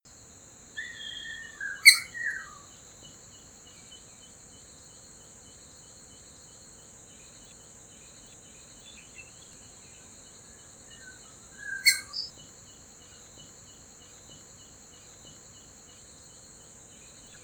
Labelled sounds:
Blue-faced Malkoha (Phaenicophaeus viridirostris)
- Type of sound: call
- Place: Udawalawe NP, Uva Province, Sri Lanka
- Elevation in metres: 120
- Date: 2017-11-08 10:30